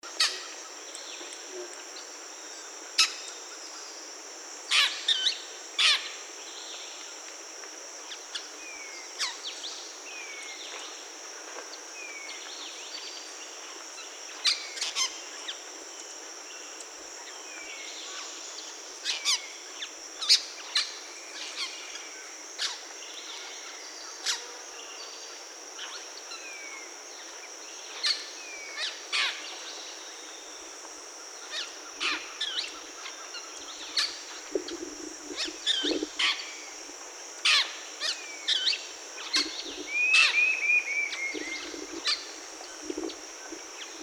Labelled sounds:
Caica Parrot (Pyrilia caica)
- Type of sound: call
- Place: ZF2 km 34, 80km north of Manaus, Brazil
- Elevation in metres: 110
- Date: 2012-06-05 10:30